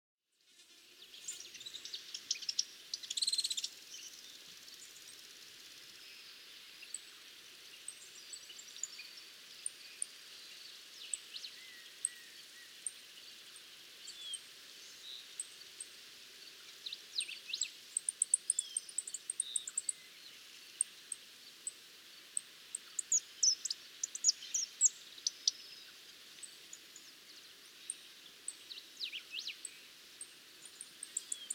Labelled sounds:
White-crested Tyrannulet (Serpophaga subcristata)
- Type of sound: song
- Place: Taco Pozo, Chaco, Argentina
- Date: 2013-10-22 09:00